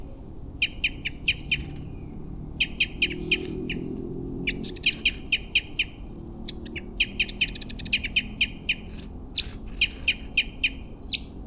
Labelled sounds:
Red Crossbill (Loxia curvirostra)
- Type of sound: call
- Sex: female, male
- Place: Arrondissement d'Argentan (near Gouffern en Auge), Orne, Normandie, France
- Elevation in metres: 220
- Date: 2023-12-17 10:46